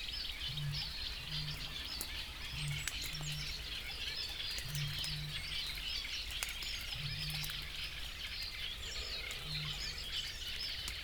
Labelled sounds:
Eurasian Bittern (Botaurus stellaris)
- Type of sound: song